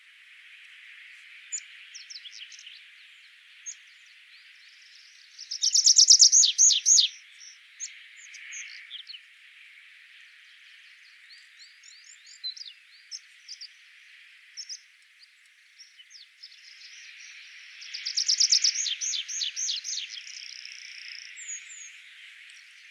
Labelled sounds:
Tree Pipit (Anthus trivialis)
- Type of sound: song